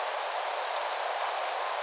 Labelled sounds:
Yellow-browed Warbler (Phylloscopus inornatus)
- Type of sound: call
- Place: Baikal Ringing Station, Tankhoy, Irkutsk, Russian Federation
- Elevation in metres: 440
- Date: 2018-05-15 09:55